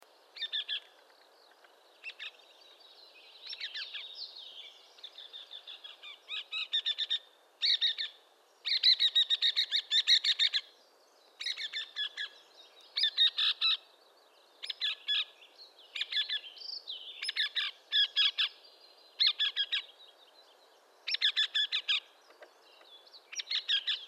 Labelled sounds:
Hairy Woodpecker (Leuconotopicus villosus)
- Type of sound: alarm call
- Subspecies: leucothorectis
- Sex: female
- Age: adult
- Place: Blue Lookout Road, White Mountains, Greenlee County, Arizona, United States
- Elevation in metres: 2800
- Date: 2020-05-28 05:37
- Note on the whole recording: female in state of great vocal anxiety, but otherwise seeming to go about normal life, visiting many trees and foraging, having just been seen to take food to an apparent nest hole; interval shortened at 4:53